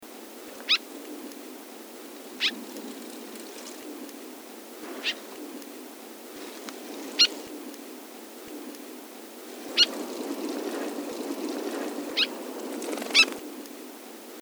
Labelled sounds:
Striolated Bunting (Emberiza striolata)
- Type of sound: call
- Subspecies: striolata
- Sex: male
- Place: Jethwai, Jaisalmer, Rajasthan, India
- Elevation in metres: 220
- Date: 2013-01-21 17:30
- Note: Calling from the ground